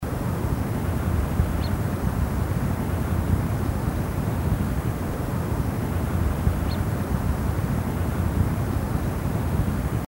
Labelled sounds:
Coastal Miner (Geositta peruviana)
- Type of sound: call
- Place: Lomas de Lachay, Lima, Peru
- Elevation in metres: 550
- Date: 1987-05-16
- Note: Repeated once. Tape ref. 6A 5-6